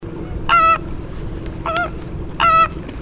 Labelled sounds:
Greater Flamingo (Phoenicopterus roseus)
- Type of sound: call
- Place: Jamnagar, Gujarat, India
- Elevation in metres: 0
- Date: 2013-02-13 11:00